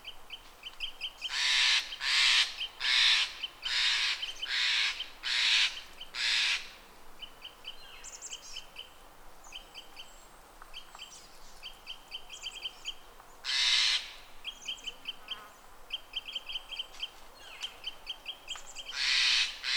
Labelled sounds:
Steller's Jay (Cyanocitta stelleri)
- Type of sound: call